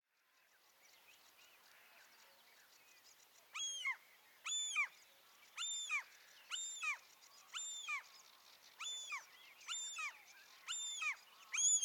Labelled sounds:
Common Gull (Larus canus)
- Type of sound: alarm call
- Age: adult
- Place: Skåraviken, Nyköping Municipality, Södermanlands län, Sweden
- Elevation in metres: 20
- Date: 2022-06-07
- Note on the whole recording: Llamadas de alarma por la presencia de un pigargo europeo. Grabado en un bosquete situado en un área abierta cerca de una gran laguna